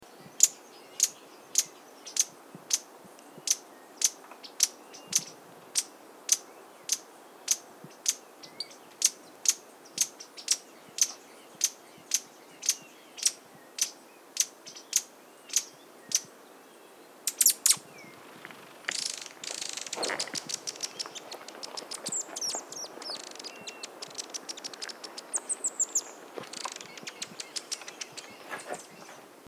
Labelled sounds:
Violet-throated Starfrontlet (Coeligena violifer)
- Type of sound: call, song
- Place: Apalla-Andamarca Road, Junin, Peru
- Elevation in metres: 3200
- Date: 2013-10-04 16:06
- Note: First perched and singing (?), later on getting off and chasing another starfrontlet. Highpass 250Hz, volume up